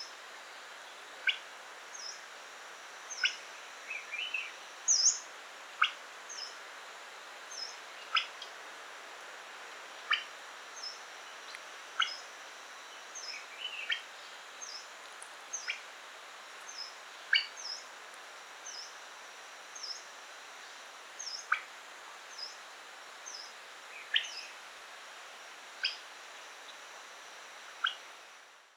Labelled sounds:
White-breasted Waterhen (Amaurornis phoenicurus)
- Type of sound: call